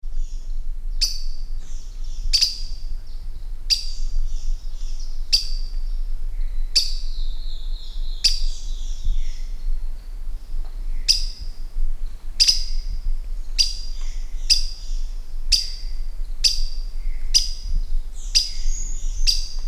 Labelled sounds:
Rufous-breasted Leaftosser (Sclerurus scansor)
- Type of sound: alarm call
- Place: Reserva Biológica do Tinguá, Nova Iguaçu, RJ, Brazil
- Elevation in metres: 175
- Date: 2020-08-01 09:00